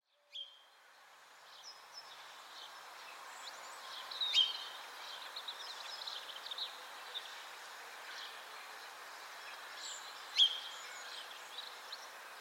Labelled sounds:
House Sparrow (Passer domesticus)
- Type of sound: call
- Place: Brederolaan, Eindhoven, Noord-Brabant, Netherlands
- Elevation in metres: 20
- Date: 2023-02-04 08:52